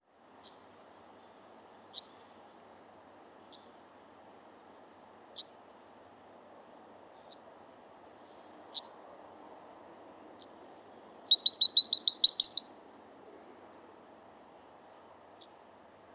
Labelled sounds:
Yellowhammer (Emberiza citrinella)
- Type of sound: call, song
- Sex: male
- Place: Baggböle, Umeå, Västerbottens län, Sweden
- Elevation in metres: 10
- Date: 2021-03-26 07:00